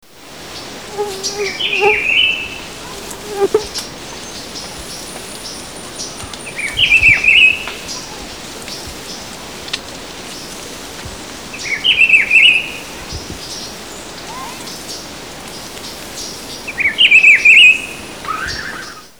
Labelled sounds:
Rufous-browed Peppershrike (Cyclarhis gujanensis)
- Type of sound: song
- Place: Chapada dos Guimaraes, MT, Brazil
- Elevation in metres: 800
- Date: 1993-07-24